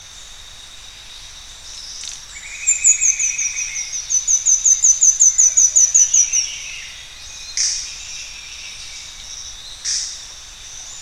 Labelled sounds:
Pin-tailed Manakin (Ilicura militaris)
- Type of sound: song
- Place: Boa Nova humid area, Bahia, Brazil
- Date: 2004-02-06 06:45
- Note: ID certainty 100%. (Archiv. tape 308 side B track 28 seq. C)